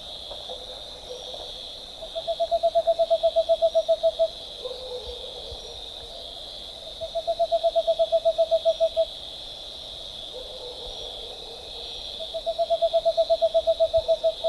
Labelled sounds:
Whiskered Screech Owl (Megascops trichopsis)
- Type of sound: call